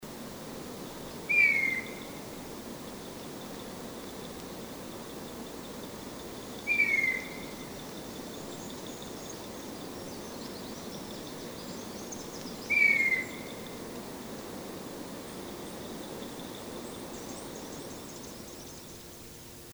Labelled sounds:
Rufous-faced Antpitta (Grallaria erythrotis)
- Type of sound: call
- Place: La Paz: near Chuspipata, Bolivia
- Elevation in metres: 2750
- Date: 1984-01-16